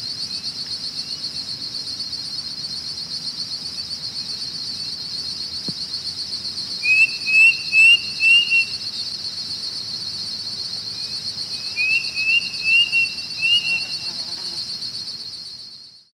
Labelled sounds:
Striped Cuckoo (Tapera naevia)
- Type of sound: song